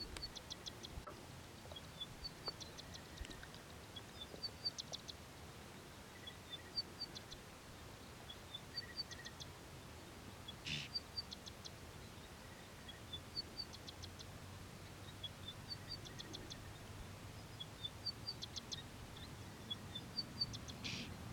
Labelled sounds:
Cloud Cisticola (Cisticola textrix)
- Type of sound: song
- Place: Golden Gate Highlands National Park, Free State, South Africa
- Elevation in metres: 1700
- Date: 2018-01-05 07:30
- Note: A bird calling in an aerial display over short, heavily grazed grasslands